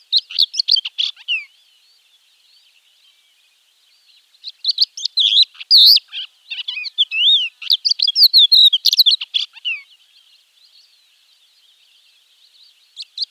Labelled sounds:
Thekla's Lark (Galerida theklae)